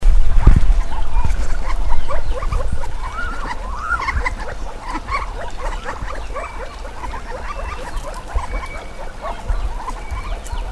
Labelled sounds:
Muscovy Duck (Cairina moschata)
- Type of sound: song
- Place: Soata (Reserva de Aves para Amazilia castaneiventris y Macroagelaius), Colombia
- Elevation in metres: 1900
- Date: 2012-02-08 07:33
- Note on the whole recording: Mascotas en casa